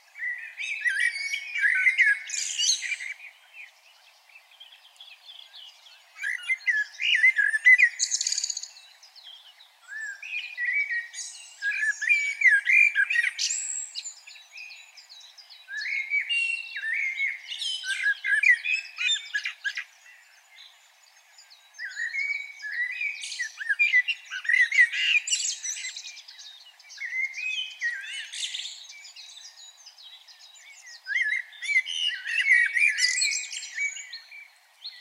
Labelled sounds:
Common Blackbird (Turdus merula)
- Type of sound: song